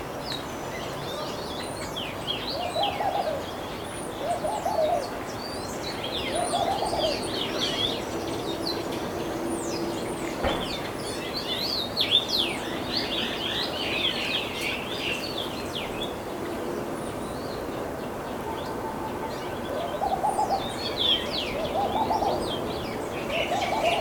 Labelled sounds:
Common Rosefinch (Carpodacus erythrinus)